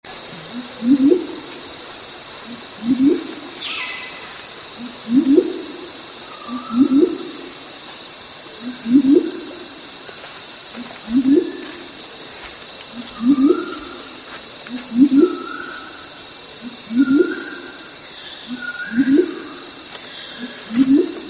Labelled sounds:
Violaceous Coucal (Centropus violaceus)
- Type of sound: song
- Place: Near Kimbe Bay, New Britain, Bismarck Archipelago, Papua New Guinea
- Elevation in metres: 80
- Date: 2008-09-01 08:10